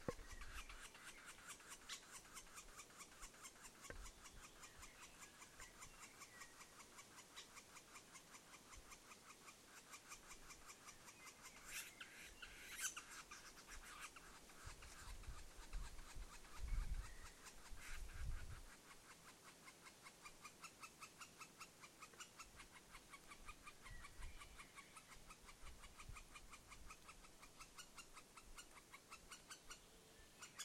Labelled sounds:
Middle Spotted Woodpecker (Dendrocoptes medius)
- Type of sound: call
- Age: juvenile
- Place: near Stara Dabrowa, mazowieckie, Poland
- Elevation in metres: 0
- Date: 2015-06-02 07:00
- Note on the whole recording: Juvenile in hole nest. 0:12 - 0:13: arrival female with food. The nest in aspen (Populus tremula)